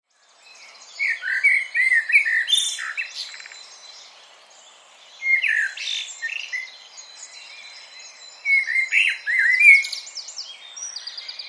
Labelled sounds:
Common Blackbird (Turdus merula)
- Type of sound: song
- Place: Duttendel, Den Haag, ZH, Netherlands
- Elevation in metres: 5
- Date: 2012-03-29 06:35
- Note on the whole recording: Dawn in suburbia. [52.104, 4.305]